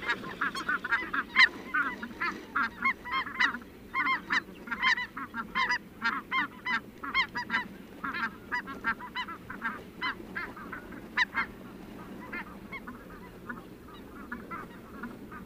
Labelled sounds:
Ross's Goose (Anser rossii)